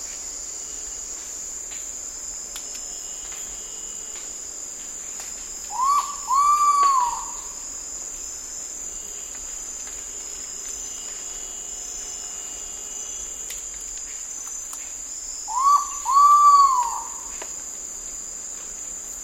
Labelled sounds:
Ivory-breasted Pitta (Pitta maxima)
- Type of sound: song